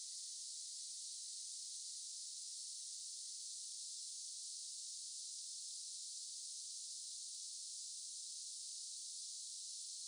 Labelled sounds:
Coal Tit (Periparus ater)
- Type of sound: call